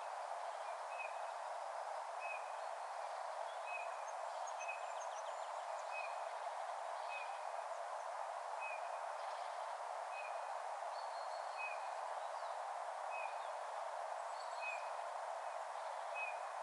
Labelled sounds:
Eurasian Bullfinch (Pyrrhula pyrrhula)